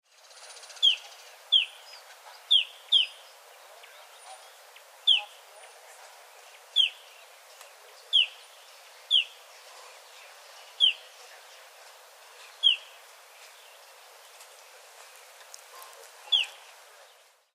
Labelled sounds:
Hunter's Sunbird (Chalcomitra hunteri)
- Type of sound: call
- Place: Aruba Dam, Tsavo East, Kenya
- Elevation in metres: 440
- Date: 2016-11-20 11:20